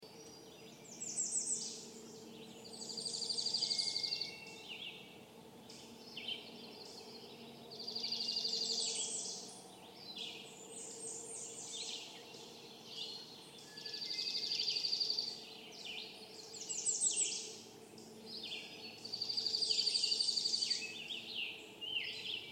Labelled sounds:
Dark-eyed Junco (Junco hyemalis)
- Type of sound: song
- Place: Newfield, Tompkins County, New York, United States
- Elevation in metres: 550
- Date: 2020-06-06 07:30